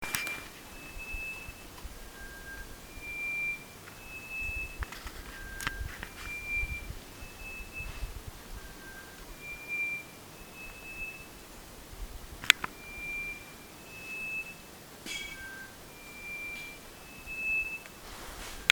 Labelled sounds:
Chestnut-breasted Wren (Cyphorhinus thoracicus)
- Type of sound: song
- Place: Mesenia Santa Ines, Andes Antioquia, Colombia
- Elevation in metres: 2600
- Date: 2014-06-14 07:00